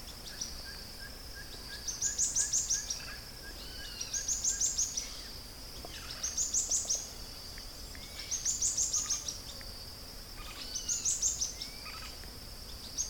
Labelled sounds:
Streaked Xenops (Xenops rutilans)
- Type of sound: song